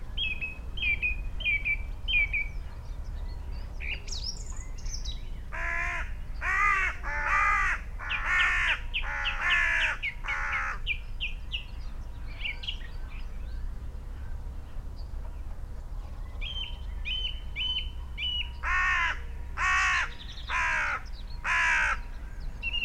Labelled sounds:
Carrion Crow (Corvus corone)
- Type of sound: flight call